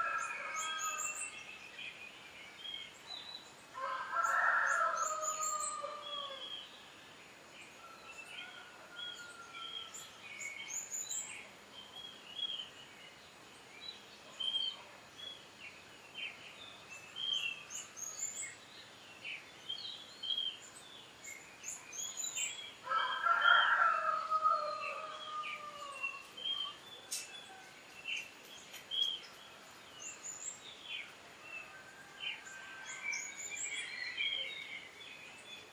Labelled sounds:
Crowned Slaty Flycatcher (Griseotyrannus aurantioatrocristatus)
- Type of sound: song